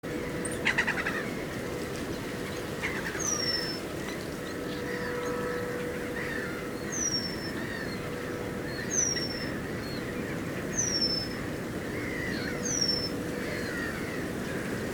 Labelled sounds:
Eurasian Penduline Tit (Remiz pendulinus)
- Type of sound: call
- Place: Novocheboksarsk, gorod Novocheboksarsk, Chuvash Republic, Russian Federation
- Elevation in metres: 60
- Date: 2016-04-24 08:30